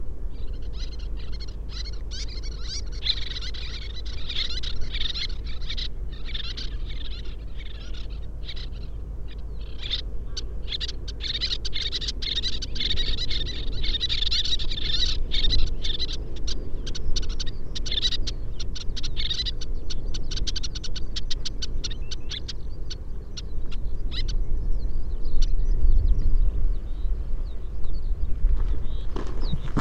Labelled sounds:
Little Tern (Sternula albifrons)
- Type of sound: flight call
- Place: Cahore Marsh, Ireland
- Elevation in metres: 0
- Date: 2021-05-26 17:00